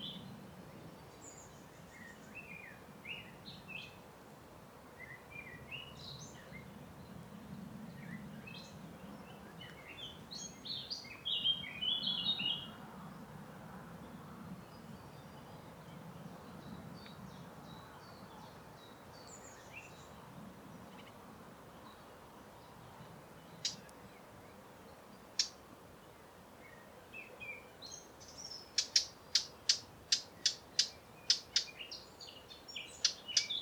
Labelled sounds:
Eurasian Blackcap (Sylvia atricapilla)